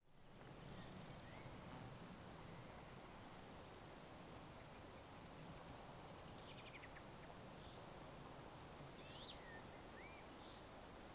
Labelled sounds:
Rock Bunting (Emberiza cia)
- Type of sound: call
- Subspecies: cia
- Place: Saint-Vallier-de-Thiey, Alpes-Maritimes, Provence-Alpes-Côte d'Azur, France
- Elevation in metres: 1000
- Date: 2016-05-26 20:50